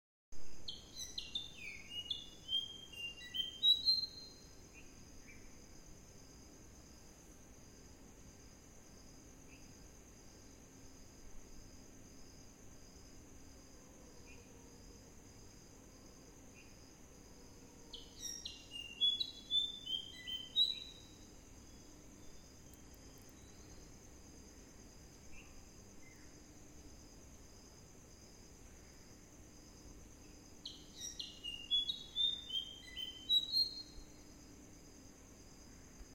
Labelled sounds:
White-spotted Fantail (Rhipidura albogularis)
- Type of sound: song
- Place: Pimpri-Chinchwad, Pune, Maharashtra, India
- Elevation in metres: 550
- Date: 2020-06-11 04:30
- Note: Just woke up early morning today to this bird call. It was 4:30 in the morning. It cold around 22-23 degree during this early monsoon season in Pune. There was approx 3 birds, responding to each others calls staying at a distance of approx 100-200 meters. I couldn't see any of them, but recorded one of their sound. In this clip, the bird sings for 3 times, approx 4 syllables in lower pitch and 4 syllables in higher pitch, both completed within 3-4 seconds. Then a stop of approx 7-10 seconds, then again continue. I have never heard this kind of bird song ever. Hoping someone in this community could identify this bird